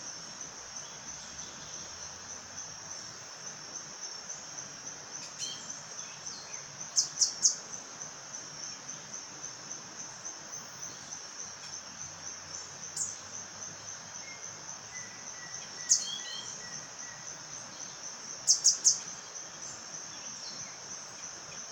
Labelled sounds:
Red-crowned Ant Tanager (Habia rubica)
- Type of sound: call